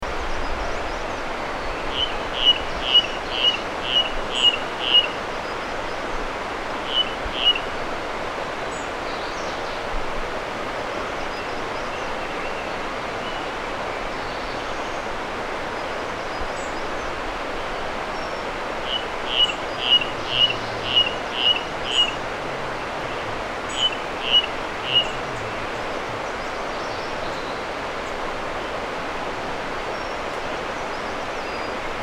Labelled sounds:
Sichuan Bush Warbler (Locustella chengi)
- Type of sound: song
- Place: location in Changqing nature reserve, Shaanxi, China
- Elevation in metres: 1800
- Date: 2012-06-24 09:00
- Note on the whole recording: in low scrubby habitat near the forest edge, calling from a hidden site within dense vegetation (as this species is apt to do)